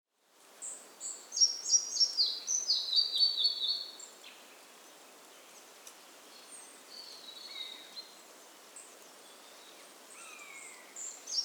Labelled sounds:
Red-breasted Flycatcher (Ficedula parva)
- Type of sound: song
- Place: Makarud, Mazandaran Province, Iran
- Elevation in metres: 1400
- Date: 2022-04-20 10:30